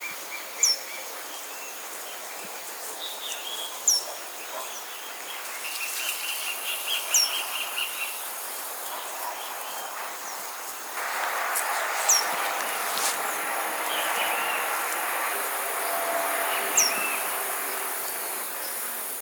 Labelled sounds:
Blue-tufted Starthroat (Heliomaster furcifer)
- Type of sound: call
- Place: Campo Mourão, estado do Paraná., Brazil
- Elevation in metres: 500
- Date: 2016-04-01 11:30